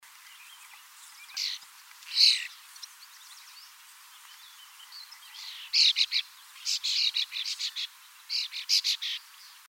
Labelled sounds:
Common Starling (Sturnus vulgaris)
- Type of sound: call
- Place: Indian Springs Metropark, Oakland County, Michigan, United States
- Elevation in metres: 300
- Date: 2016-06-03 09:00